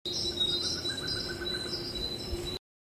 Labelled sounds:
European Green Woodpecker (Picus viridis)
- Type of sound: subsong
- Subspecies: viridis
- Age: adult
- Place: Saarpfalz-Kreis (near Gersheim), Germany
- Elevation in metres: 360
- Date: 2020-04-02 12:20
- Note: trilling -> "Triller" in Blume, D. (1996): Schwarzspecht, Grauspecht, Grünspecht p. 83